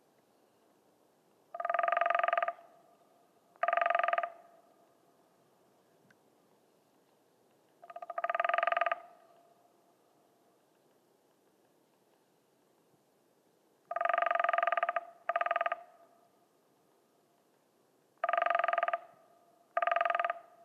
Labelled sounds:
Arizona Woodpecker (Leuconotopicus arizonae)
- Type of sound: drumming